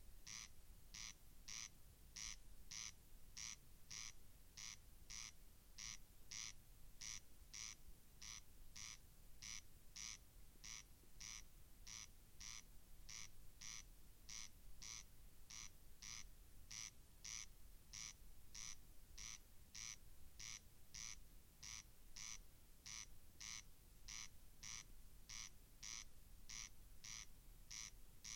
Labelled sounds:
Corn Crake (Crex crex)
- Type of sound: song
- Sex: male
- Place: Zollernalbkreis (near Burladingen), Tübingen, Baden-Württemberg, Germany
- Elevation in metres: 800
- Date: 2015-06-27 02:30
- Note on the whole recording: habitat: grassland